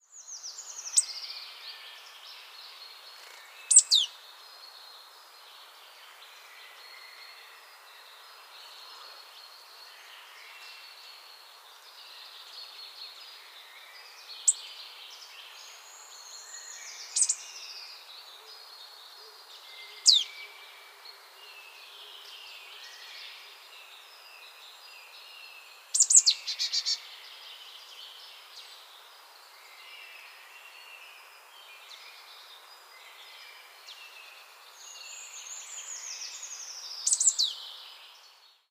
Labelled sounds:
Marsh Tit (Poecile palustris)
- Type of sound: call
- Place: Riesewohld, Dithmarschen, Schleswig-Holstein, Germany
- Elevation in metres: 33
- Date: 2011-03-15